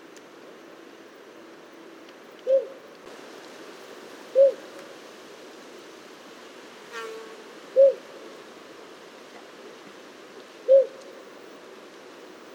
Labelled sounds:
Russet-crowned Motmot (Momotus mexicanus)
- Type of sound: call